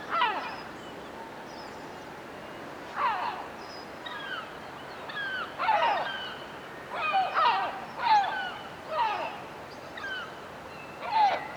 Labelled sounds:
European Herring Gull (Larus argentatus)
- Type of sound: nocturnal flight call